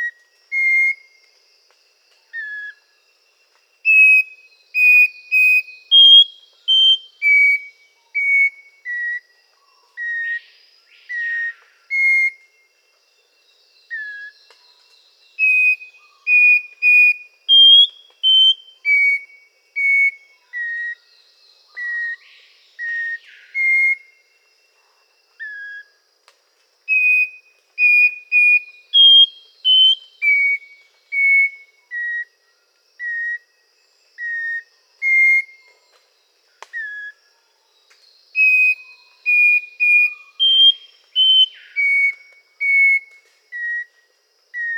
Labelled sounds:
Southern Nightingale-Wren (Microcerculus marginatus)
- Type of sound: song